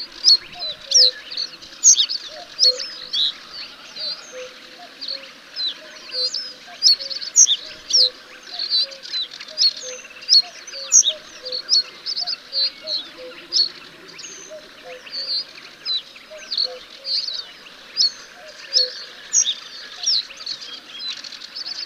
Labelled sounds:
Common Reed Bunting (Emberiza schoeniclus)